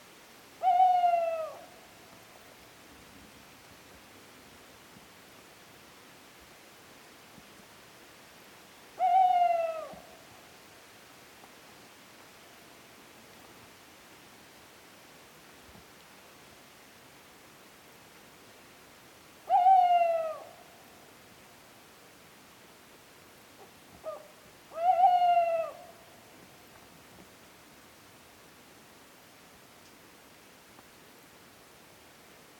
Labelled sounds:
Tawny Owl (Strix aluco)
- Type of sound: song
- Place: Bortziriak (near Echalar), Navarra, Navarra, Spain
- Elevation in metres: 460
- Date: 2021-10-26 20:50